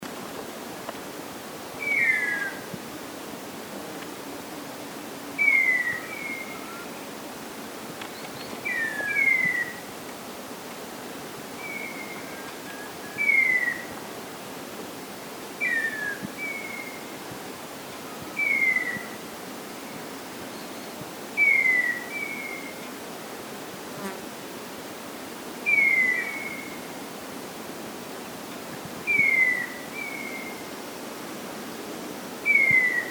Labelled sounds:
Rufous-faced Antpitta (Grallaria erythrotis)
- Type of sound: call
- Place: Sta Cruz: 5.6 km NE Mirador de Carahuasi, Bolivia
- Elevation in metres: 1930
- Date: 2023-01-27 12:59